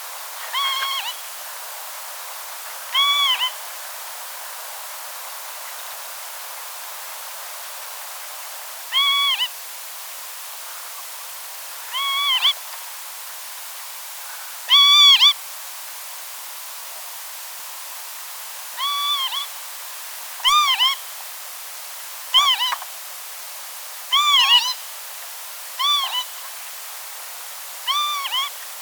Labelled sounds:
Northern Lapwing (Vanellus vanellus)
- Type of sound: call, flight call
- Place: FJELLBYGDA, Balsfjord kommune, Troms og Finnmark, Norway
- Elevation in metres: 140
- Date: 2020-07-19 01:30
- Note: 13 birds flying in circles and eventually took off south. Telinga stereo and Mixpre3 II